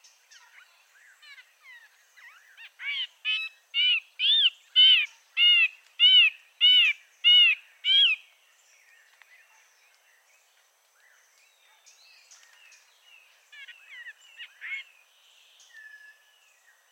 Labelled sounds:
Ashy-headed Babbler (Pellorneum cinereiceps)
- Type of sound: call
- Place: Zigzag Road, Palawan, MIMAROPA, Philippines
- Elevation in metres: 30
- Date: 2016-05-10 07:00